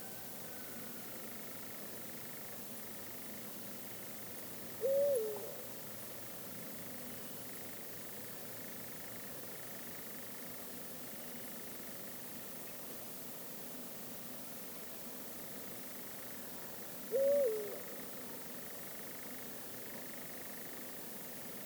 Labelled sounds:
Eurasian Eagle-Owl (Bubo bubo)
- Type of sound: song